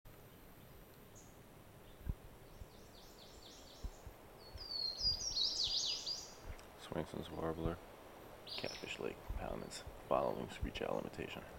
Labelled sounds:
Swainson's Warbler (Limnothlypis swainsonii)
- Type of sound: song
- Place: Croatan National Forest, North Carolina, United States
- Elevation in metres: 10
- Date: 2010-05-27
- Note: Song after Eastern Screech-Owl immitation